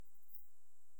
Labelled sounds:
Dark Bush-cricket (Pholidoptera griseoaptera)
- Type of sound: calling song
- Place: Vaals, Vijlen, Groenenweg, Netherlands
- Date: 2017-09-17 02:30